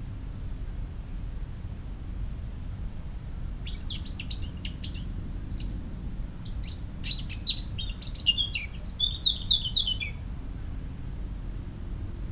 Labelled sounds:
Eurasian Blackcap (Sylvia atricapilla)
- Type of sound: song